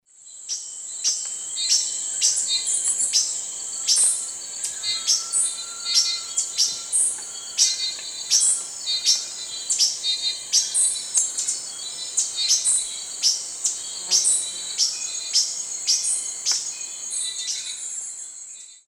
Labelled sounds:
Tawny-crested Tanager (Tachyphonus delatrii)
- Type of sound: call
- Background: Great Tinamou (Tinamus major)
- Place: Esmeraldas: Playa de Oro, foothill zone ca. 7 km E of village, Río Santiago, Ecuador
- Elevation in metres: 130
- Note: Moore et al. 2013: Bird Sounds of Ecuador DVD Flock. Edited